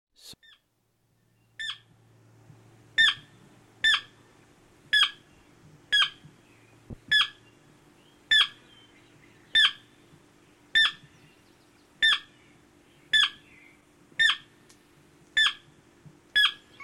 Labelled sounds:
Sora (Porzana carolina)
- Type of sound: alarm call
- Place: Okanagan-Similkameen D (near Cawston), Okanagan-Similkameen, British Columbia, Canada
- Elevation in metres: 700
- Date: 1983-06-09 07:30